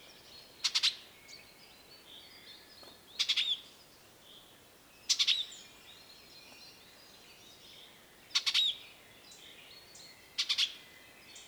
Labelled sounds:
Icterine Warbler (Hippolais icterina)